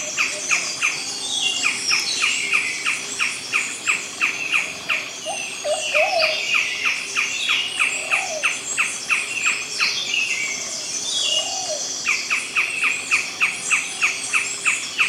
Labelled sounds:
White-crowned Tapaculo (Scytalopus atratus)
- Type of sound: song